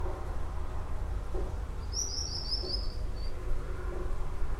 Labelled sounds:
Common Sandpiper (Actitis hypoleucos)
- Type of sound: nocturnal flight call
- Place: Moeskroen, Henegouwen, Waals Gewest, Belgium
- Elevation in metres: 30
- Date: 2021-08-17 01:58